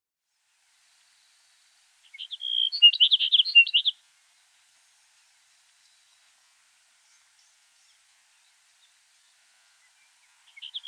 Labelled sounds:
Sagebrush Sparrow (Artemisiospiza nevadensis)
- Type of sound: call, song
- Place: Little Firehole Road, Flaming Gorge NRA, Wyoming, United States
- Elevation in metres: 2100
- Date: 2013-05-17 10:09
- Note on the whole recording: Sagebrush Sparrow